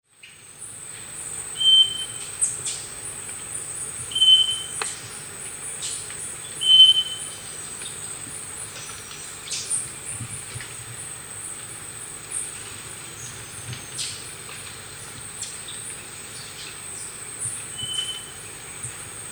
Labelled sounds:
Stripe-throated Wren (Cantorchilus leucopogon)
- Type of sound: call
- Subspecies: leucopogon
- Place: Esmeraldas: 18.5 road km NNW Alto Tambo, Ecuador
- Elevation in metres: 450
- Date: 1997-04-18 14:00